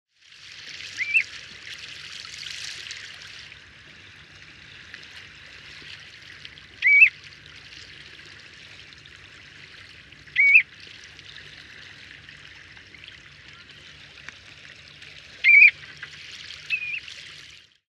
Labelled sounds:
Common Ringed Plover (Charadrius hiaticula)
- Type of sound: call
- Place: Nummer Een, Zeeland, Netherlands
- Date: 2011-08-02